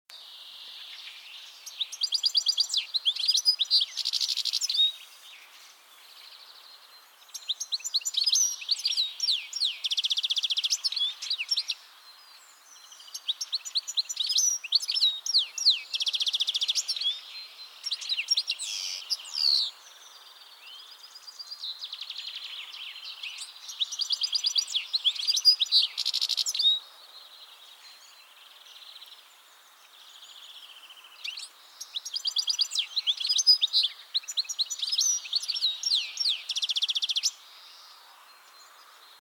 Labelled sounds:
European Goldfinch (Carduelis carduelis)
- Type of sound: song
- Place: Kaarina, Finland
- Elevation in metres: 10
- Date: 2007-06-26